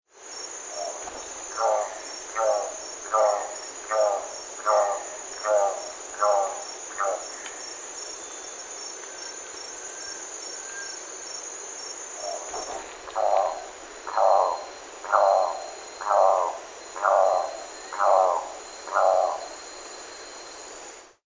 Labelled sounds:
Golden-collared Toucanet (Selenidera reinwardtii)
- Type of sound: song
- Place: Allpahuayo - Mishana Reserve, Loreto, Peru
- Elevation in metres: 120
- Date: 2010-07-20 14:00